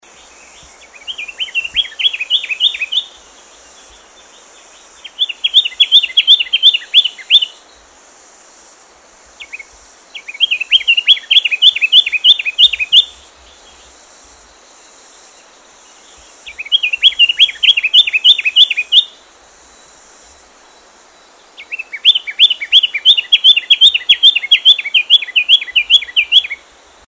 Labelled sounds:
Dark Newtonia (Newtonia amphichroa)
- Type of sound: song
- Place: Mantadia National Park, Moramanga, Toamasina, Madagascar
- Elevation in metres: 950
- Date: 2013-12-18 11:00